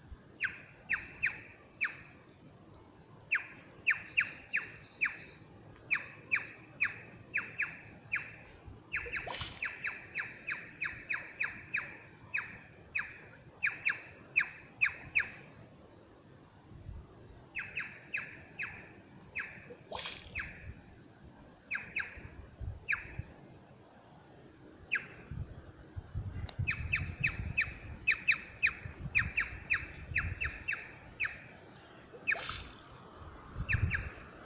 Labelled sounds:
Black-chested Jay (Cyanocorax affinis)
- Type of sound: song